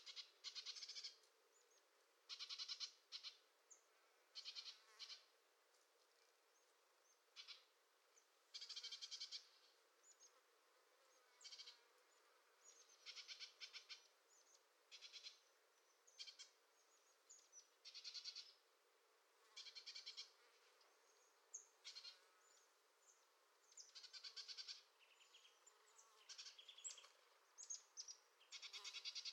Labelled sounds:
Juniper Titmouse (Baeolophus ridgwayi)